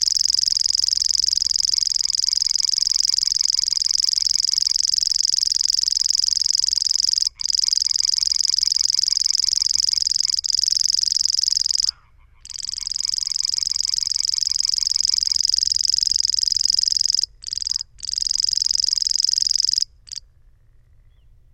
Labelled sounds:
Common Grasshopper Warbler (Locustella naevia)
- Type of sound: song